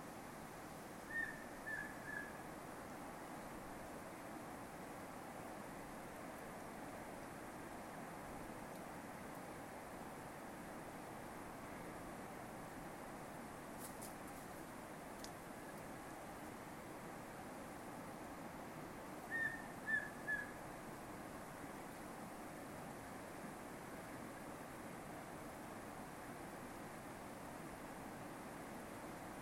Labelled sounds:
Red-and-white Antpitta (Grallaria erythroleuca)
- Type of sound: song